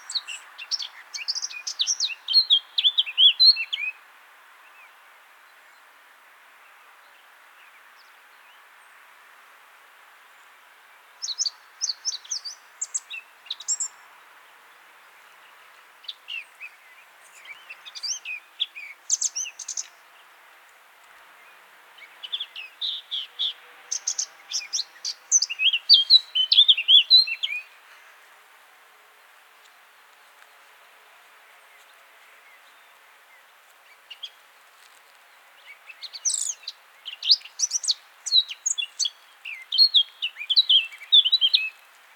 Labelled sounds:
Eurasian Blackcap (Sylvia atricapilla)
- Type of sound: song